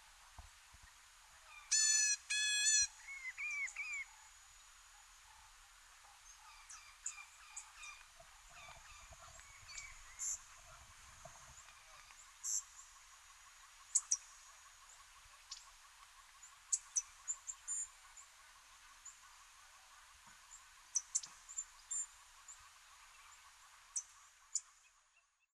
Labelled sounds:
Green-backed Camaroptera (Camaroptera brachyura)
- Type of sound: call